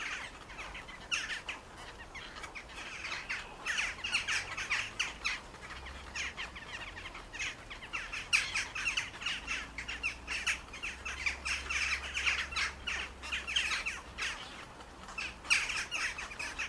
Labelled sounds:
Western Jackdaw (Coloeus monedula)
- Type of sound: call